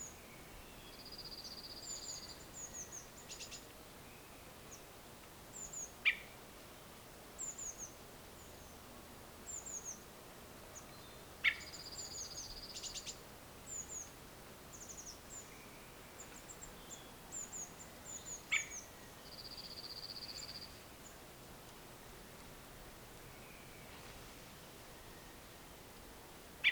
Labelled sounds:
Redwing (Turdus iliacus)
- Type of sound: call